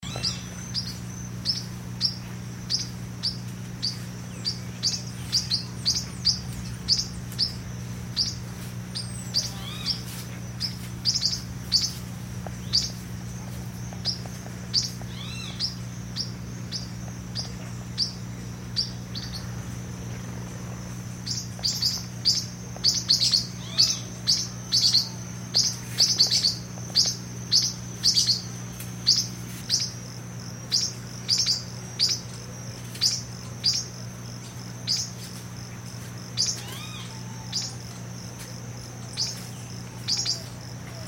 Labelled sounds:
Green-rumped Parrotlet (Forpus passerinus)
- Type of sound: call
- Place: Los Llanos, Apure, Venezuela
- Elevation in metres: 90
- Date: 2009-04-12 00:00